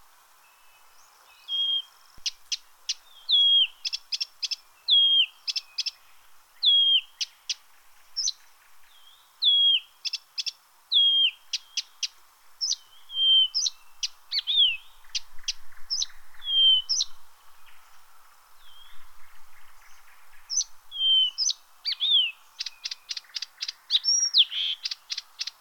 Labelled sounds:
Blyth's Reed Warbler (Acrocephalus dumetorum)